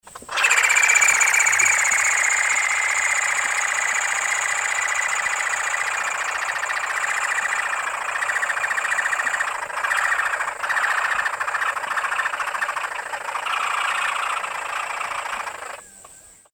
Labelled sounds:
Sakalava Rail (Zapornia olivieri)
- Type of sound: song
- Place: Lake Kinkony, Mitsinjo, Mahajanga Province, Madagascar
- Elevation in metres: 10
- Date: 2019-08-19